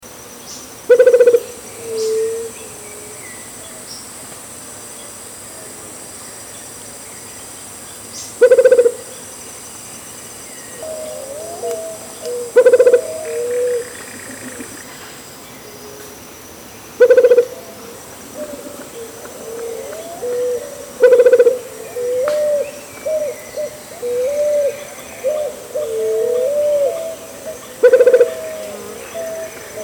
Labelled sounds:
Rufous-capped Motmot (Baryphthengus ruficapillus)
- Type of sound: call
- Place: Parque Estadual Lago Azul, Campo Mourão, Estado do Paraná, Brazil
- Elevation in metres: 640
- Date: 2012-09-29 06:30
- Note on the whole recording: Microphone hidden in the bush, very close to the bird